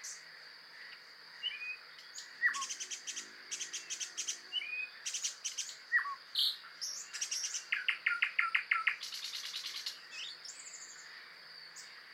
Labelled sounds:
Thrush Nightingale (Luscinia luscinia)
- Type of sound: song